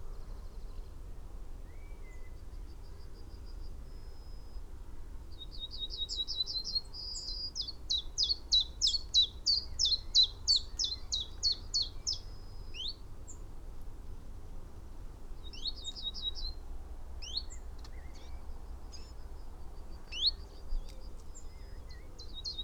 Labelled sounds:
Common Chiffchaff (Phylloscopus collybita)